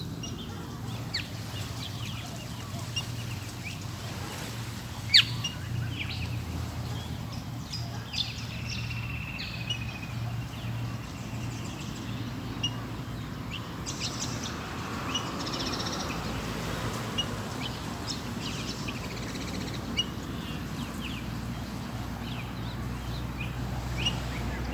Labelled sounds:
Beach Stone-curlew (Esacus magnirostris)
- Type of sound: call
- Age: adult
- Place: Nightcliff, Darwin Municipality, Northern Territory, Australia
- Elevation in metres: 10
- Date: 2021-08-11 09:05
- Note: quiet pip made in agitation at proximity of recordist (pips at 0:00, 0:03, 0:05, 0:09. etc.) - not to be confused with the louder Figbird calls